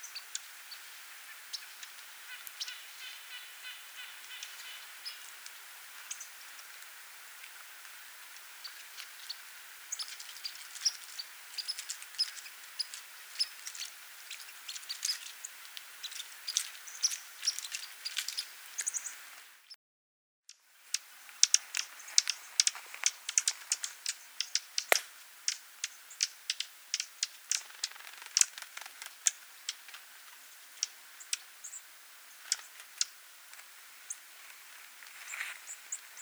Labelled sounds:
Dark-eyed Junco (Junco hyemalis)